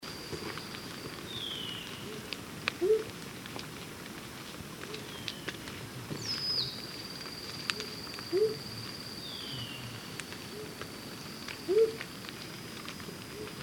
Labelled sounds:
Whooping Motmot (Momotus subrufescens)
- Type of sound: duet
- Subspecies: argenticinctus
- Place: El Oro: El Cubo, Arenillas Ecological Reserve, Ecuador
- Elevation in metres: 30
- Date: 2002-08-04 6:05